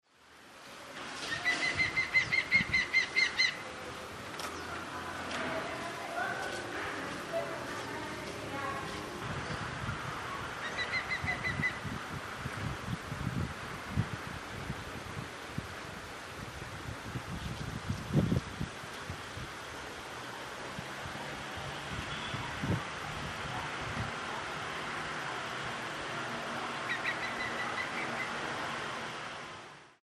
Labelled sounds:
Black-chested Buzzard-Eagle (Geranoaetus melanoleucus)
- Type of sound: flight call
- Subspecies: australis
- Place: Parque Universitario (PUEAR), Universidad Nacional de Loja, Loja, Ecuador
- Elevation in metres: 2300
- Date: 2015-05-29 13:00